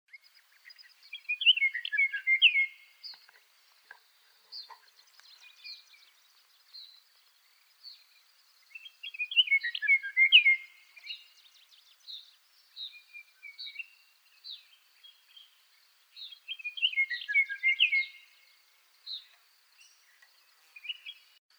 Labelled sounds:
Scott's Oriole (Icterus parisorum)
- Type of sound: song
- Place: Silver Creek, Cave Creek Canyon, Cochise County, Arizona, United States
- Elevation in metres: 1500
- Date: 2014-07-23 06:53
- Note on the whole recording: singing from a very exposed perch on a steep, rocky hill; in second part, alternating foraging and singing; interval shortened at 0:21